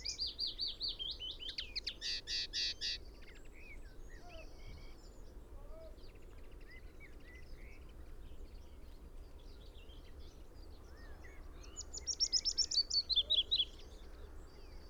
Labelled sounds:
Common Linnet (Linaria cannabina)
- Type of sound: song